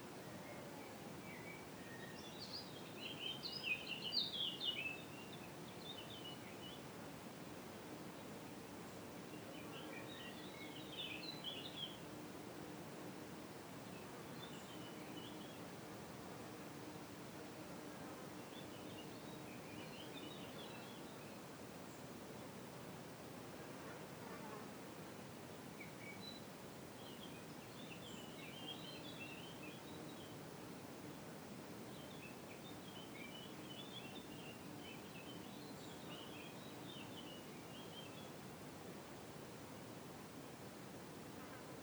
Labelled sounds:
Eurasian Blackcap (Sylvia atricapilla)